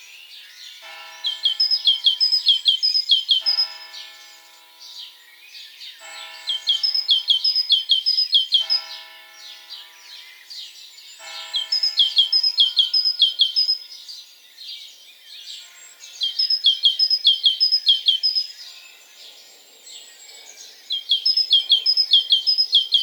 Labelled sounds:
Great Tit (Parus major)
- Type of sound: song